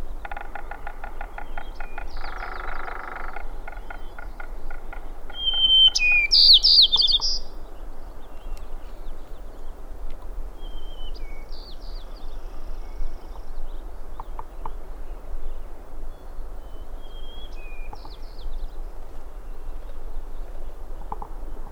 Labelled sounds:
White-crowned Sparrow (Zonotrichia leucophrys)
- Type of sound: song